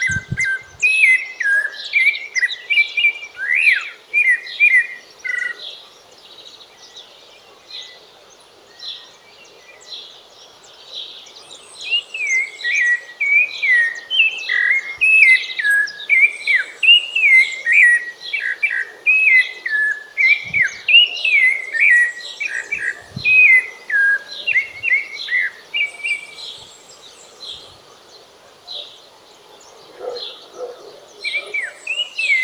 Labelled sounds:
Rufous-bellied Thrush (Turdus rufiventris)
- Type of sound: song